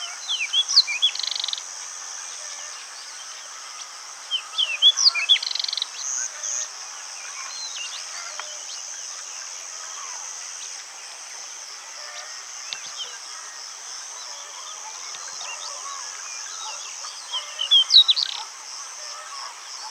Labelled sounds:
Pied Bush Chat (Saxicola caprata)
- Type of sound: song